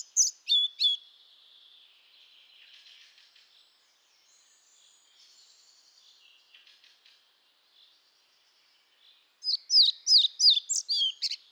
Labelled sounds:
European Pied Flycatcher (Ficedula hypoleuca)
- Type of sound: song